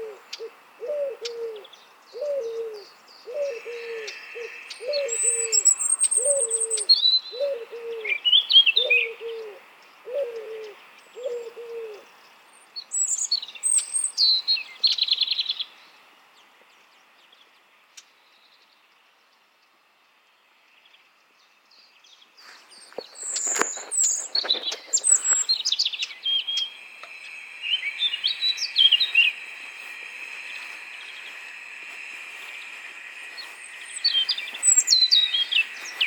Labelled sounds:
Eurasian Collared Dove (Streptopelia decaocto)
- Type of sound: call